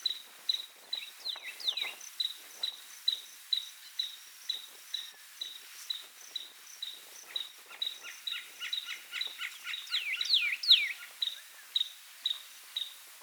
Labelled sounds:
Pyrrhuloxia (Cardinalis sinuatus)
- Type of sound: song
- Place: Tucson, Pima County, Arizona, United States
- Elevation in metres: 800
- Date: 2017-07-20 15:00
- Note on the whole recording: Other species: Gambel's Quail, Gila Woodpecker, Curve-billed Thrasher, squirrel (probably Round-tailed Ground Squirrel), crickets. Vegetation: saguaros, prickly pear, palo verde trees, mesquite trees, jojoba bushes, chaparral. Weather moderate and muggy; monsoon is in progress